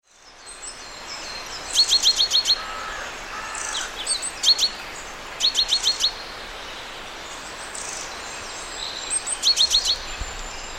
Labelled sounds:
Great Tit (Parus major)
- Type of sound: alarm call, call
- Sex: male
- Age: adult
- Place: Sisalde, Ames, A Coruña, Galicia, Spain
- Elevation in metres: 30
- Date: 2021-02-15 09:30
- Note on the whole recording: A male is calling nervously at see me